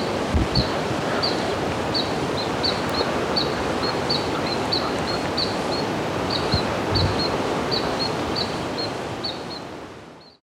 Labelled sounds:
Orange-banded Flycatcher (Nephelomyias lintoni)
- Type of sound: dawn song